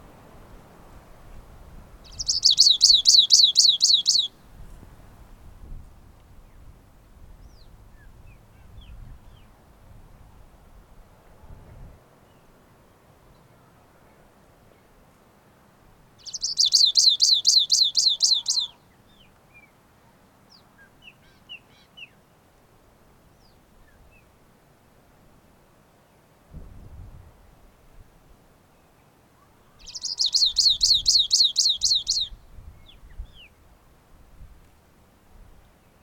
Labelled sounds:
Stripe-tailed Yellow Finch (Sicalis citrina)
- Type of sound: song
- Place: Morro do Pai Inácio, Chapada Diamantina, Bahia, Brazil
- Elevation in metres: 1100
- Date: 2017-11-02 13:00